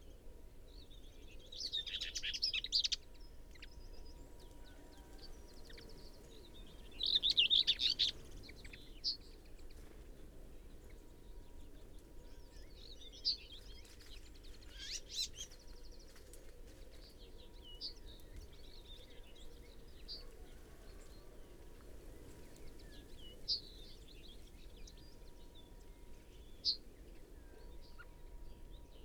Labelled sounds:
Common Whitethroat (Curruca communis)
- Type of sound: song